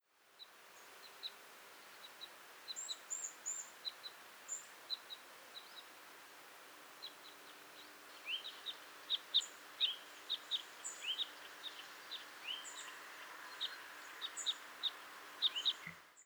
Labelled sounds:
Red Crossbill (Loxia curvirostra)
- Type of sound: flight call
- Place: Tartu, Tartu City, Tartu maakond, Estonia
- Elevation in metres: 60
- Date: 2021-08-31 08:00